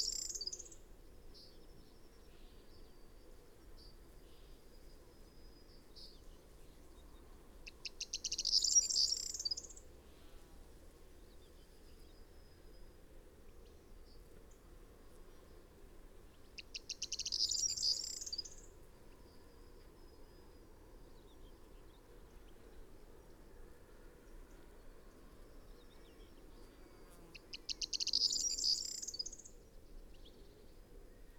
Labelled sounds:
Corn Bunting (Emberiza calandra)
- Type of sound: song